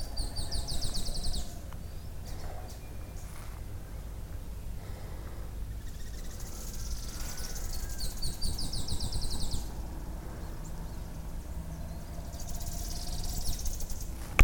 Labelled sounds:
Superciliaried Hemispingus (Thlypopsis superciliaris)
- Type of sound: song